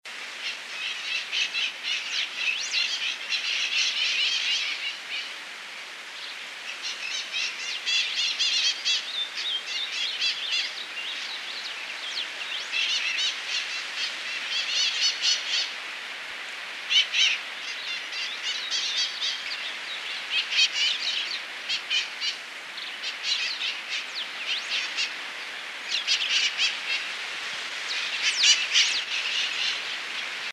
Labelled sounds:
Mitred Parakeet (Psittacara mitratus)
- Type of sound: call
- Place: Rio Mizque, Saipina, Santa Cruz, Bolivia
- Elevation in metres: 1380
- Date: 2021-02-26 16:51
- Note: DCB 832-2a